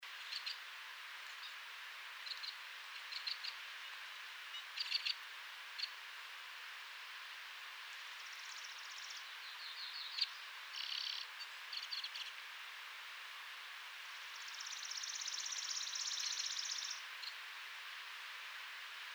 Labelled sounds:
Two-barred Crossbill (Loxia leucoptera)
- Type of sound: call, flight call
- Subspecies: leucoptera
- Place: Maligne Lake, Jasper National Park, Alberta, Canada
- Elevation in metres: 1700
- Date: 2014-06-12 09:56